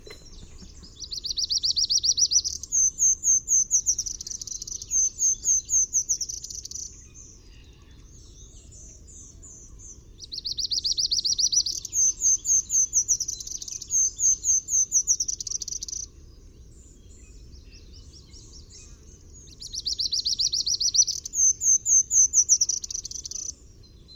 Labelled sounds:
Stripe-throated Jery (Neomixis striatigula)
- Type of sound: song
- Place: Spiny Forest, Mangily, Toliara, Madagascar
- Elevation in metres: 10
- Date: 2017-11-27 07:30